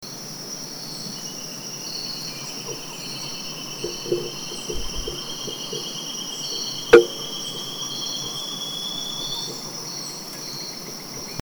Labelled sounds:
Black-cheeked Gnateater (Conopophaga melanops)
- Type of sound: song
- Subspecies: perspicillata
- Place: Porto Seguro, Bahia, Brazil
- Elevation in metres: 80
- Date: 2015-08-25 06:30